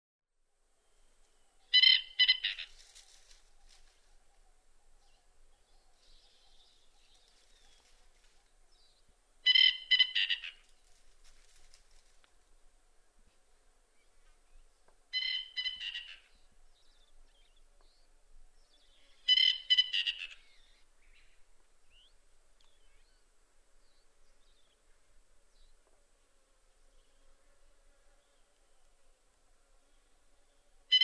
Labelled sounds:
White-throated Francolin (Campocolinus albogularis)
- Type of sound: song
- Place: Mole National Park, Ghana
- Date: 2022-03-16 18:00